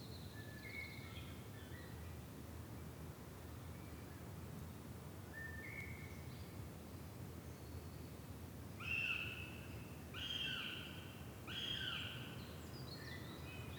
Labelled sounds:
Northern Goshawk (Accipiter gentilis)